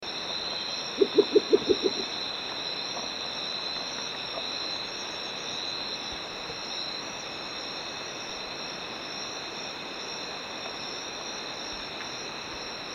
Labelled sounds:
Spectacled Owl (Pulsatrix perspicillata)
- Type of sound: song
- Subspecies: chapmani
- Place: Jorupe NR, Loja, Ecuador
- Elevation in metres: 650
- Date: 2018-03-26